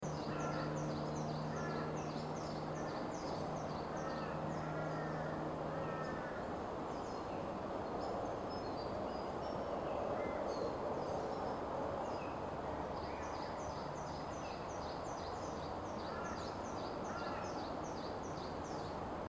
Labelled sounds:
Large-billed Scrubwren (Sericornis magnirostra)
- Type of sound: call
- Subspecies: magnirostra
- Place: Tweed Heads South, New South Wales, Australia
- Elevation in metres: 0
- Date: 2015-07-01 07:30
- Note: A bird calling from thick undergrowth